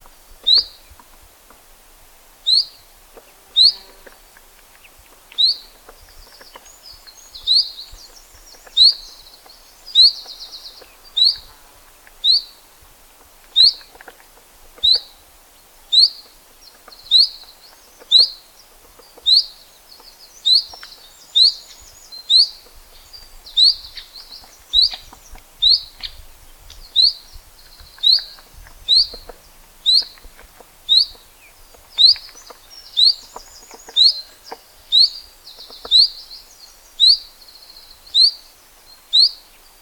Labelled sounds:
Common Chiffchaff (Phylloscopus collybita)
- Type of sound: call
- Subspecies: collybita
- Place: Grabs SG, Switzerland
- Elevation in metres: 1550
- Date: 2010-07-31 08:30